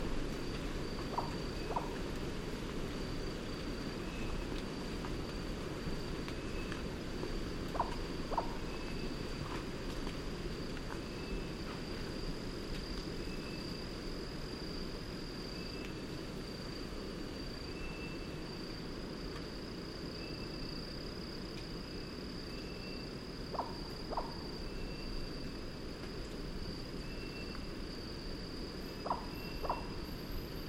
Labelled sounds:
Cinnabar Boobook (Ninox ios)
- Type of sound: call
- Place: Gunung Ambang, Sulawesi, Indonesia
- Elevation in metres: 1300
- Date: 2017-08-03 04:00